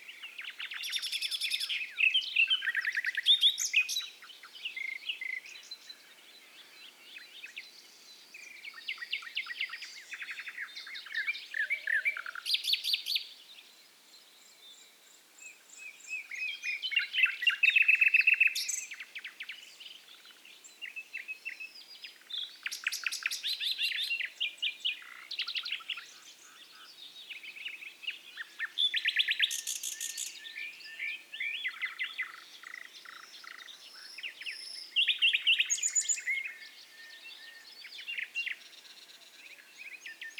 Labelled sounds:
Common Nightingale (Luscinia megarhynchos)
- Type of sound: song